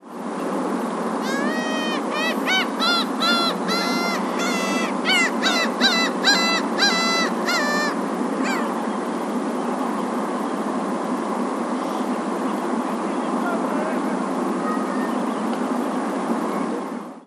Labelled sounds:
Black-tailed Gull (Larus crassirostris)
- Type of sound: call
- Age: adult
- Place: Gunsan, Jeollabuk-do, South Korea
- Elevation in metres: 0
- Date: 2014-04-26 11:00